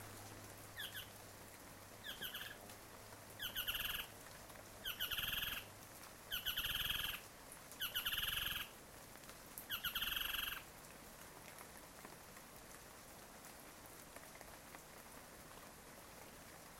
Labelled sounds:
Tschudi's Tapaculo (Scytalopus acutirostris)
- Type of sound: song
- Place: Carpish Tunnel track, Huanuco, Peru
- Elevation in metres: 2675
- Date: 2011-07-03 18:02
- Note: After playback. Distance to mic. 4m. Short song, first note missed. Same bird as longer song rec